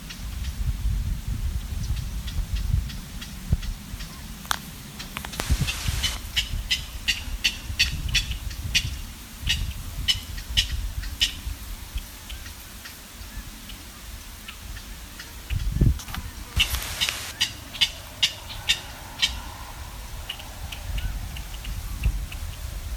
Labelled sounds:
King Rail (Rallus elegans)
- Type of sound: call